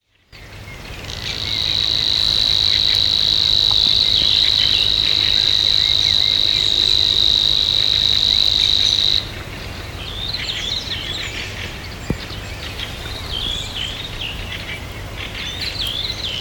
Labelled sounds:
Savi's Warbler (Locustella luscinioides)
- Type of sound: song
- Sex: male
- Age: adult
- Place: Bergafjärden, Sundsvall, Västernorrlands län, Sweden
- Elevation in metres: 0
- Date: 2020-06-12 01:30